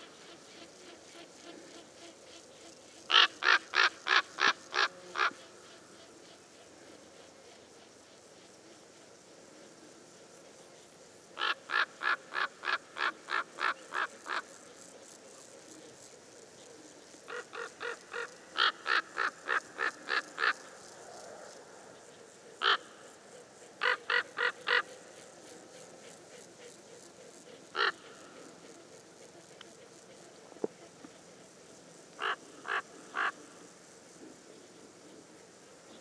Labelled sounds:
Northern Raven (Corvus corax)
- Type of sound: flight call